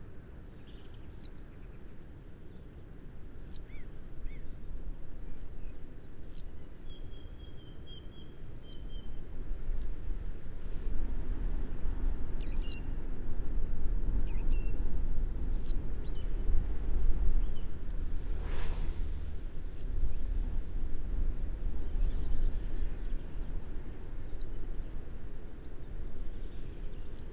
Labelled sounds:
Great Tit (Parus major)
- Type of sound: call